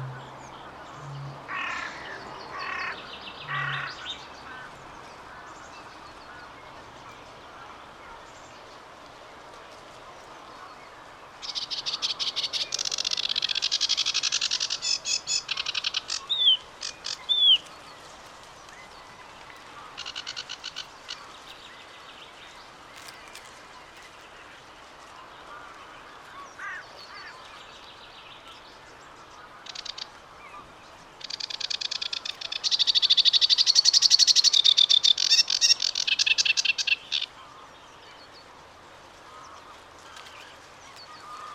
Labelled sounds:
Sedge Warbler (Acrocephalus schoenobaenus)